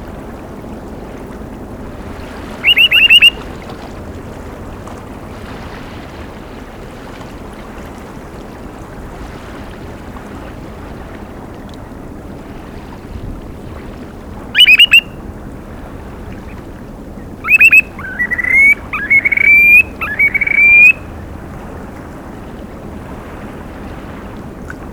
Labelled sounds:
Terek Sandpiper (Xenus cinereus)
- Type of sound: call